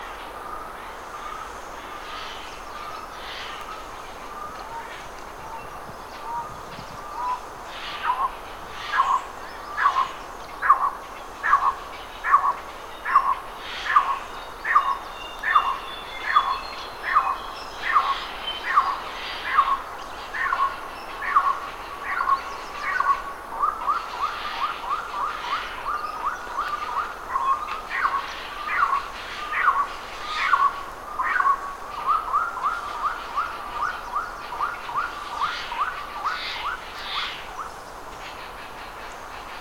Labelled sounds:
Long-tailed Wood Partridge (Dendrortyx macroura)
- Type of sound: song
- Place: Cerro San Felipe (La Cumbre), Oaxaca 2600 -, Mexico
- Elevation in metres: 2800
- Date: 2001-03-21 06:30